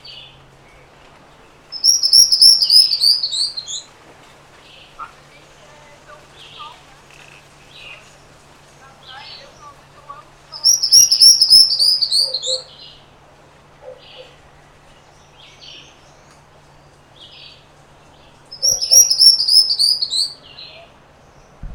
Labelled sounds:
Squamate Antbird (Myrmoderus squamosus)
- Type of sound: song
- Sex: male
- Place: Campeche, Florianópolis, Santa Catarina state, Brazil
- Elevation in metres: 300
- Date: 2016-01-01 08:30